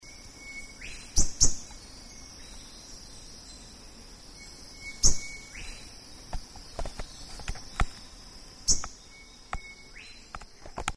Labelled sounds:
Sulawesi Bush Warbler (Locustella castanea)
- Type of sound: call
- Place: Gunung Ambang, Sulawesi, Indonesia
- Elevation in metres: 1300
- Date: 2011-08-17 10:00
- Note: Birds on Gunung Ambang are presently of the nominate subspecies but vocal and other analysis are required to verify this